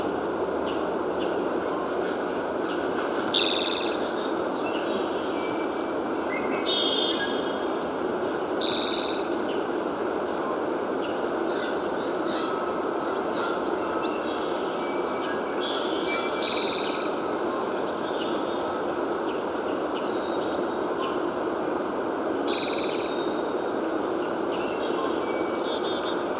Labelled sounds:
Spotted Towhee (Pipilo maculatus)
- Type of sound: song
- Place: Olympia, Thurston County, Washington, United States
- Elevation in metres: 40
- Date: 2019-04-02 08:55